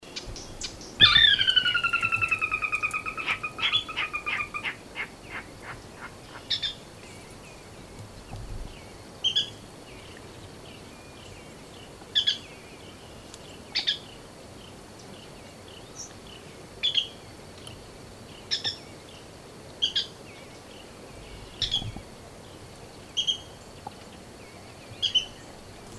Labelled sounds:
Sora (Porzana carolina)
- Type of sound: call
- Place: Bayou La Batre Ponds, ACBT 50, Bayou La Batre, Alabama, United States
- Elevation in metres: 20
- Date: 2010-10-17
- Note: Close rattle call triggered a Virginia Rail